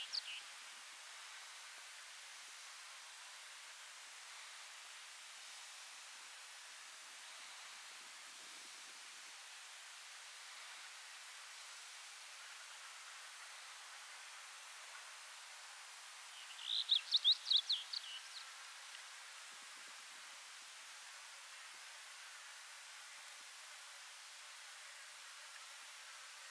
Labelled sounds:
Striolated Bunting (Emberiza striolata)
- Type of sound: song